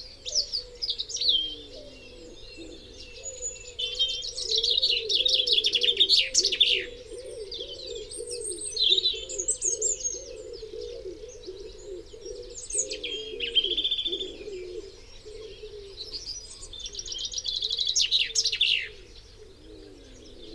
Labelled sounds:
Common Chaffinch (Fringilla coelebs)
- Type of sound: song